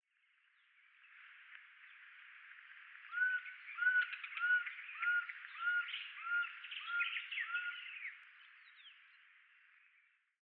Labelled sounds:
Common Scimitarbill (Rhinopomastus cyanomelas)
- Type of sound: song
- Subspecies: schalowi
- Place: St Lucia Park (near Ntulindawo), uMkhanyakude District Municipality, KwaZulu-Natal, South Africa
- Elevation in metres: 130
- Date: 2022-12-14 12:06